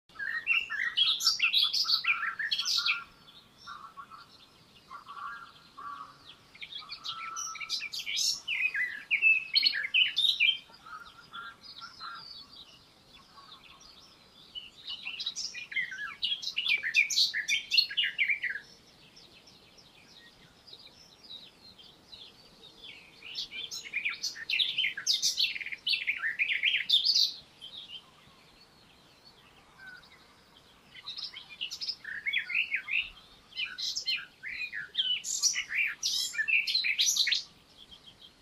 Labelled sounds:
Garden Warbler (Sylvia borin)
- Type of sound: song
- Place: Oder-Spree (near Storkow (Mark)), Brandenburg, Germany
- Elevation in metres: 40
- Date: 2018-05-08 05:37